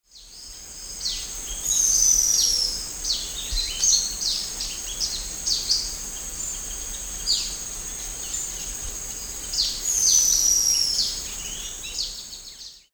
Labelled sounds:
White-whiskered Puffbird (Malacoptila panamensis)
- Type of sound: song
- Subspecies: poliopis
- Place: Esmeraldas: Playa de Oro, village and vicinity, Río Santiago, Ecuador
- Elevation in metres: 70
- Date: 1997-06-08